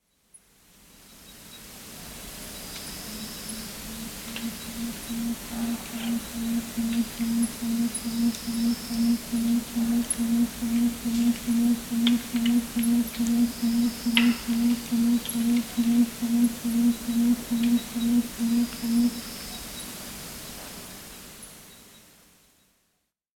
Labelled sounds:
Tawny Frogmouth (Podargus strigoides)
- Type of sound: song
- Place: Dharug National Park (near Gunderman), New South Wales, Australia
- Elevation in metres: 220
- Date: 2013-10-22 02:00